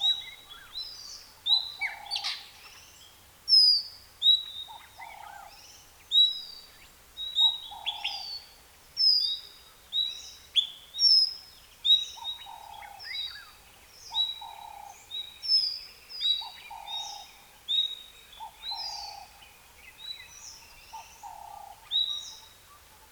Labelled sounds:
Arnot's Chat (Myrmecocichla arnotti)
- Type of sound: call